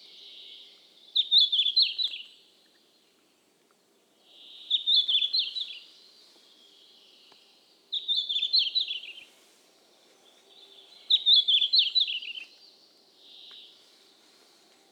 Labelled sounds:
Red-flanked Bluetail (Tarsiger cyanurus)
- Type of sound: song